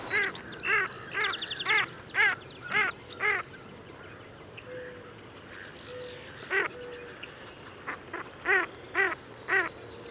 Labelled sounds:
Ring-necked Duck (Aythya collaris)
- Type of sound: flight call
- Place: Vernon Marsh, Waukesha County, Wisconsin, United States
- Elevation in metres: 237
- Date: 2011-04-24 08:00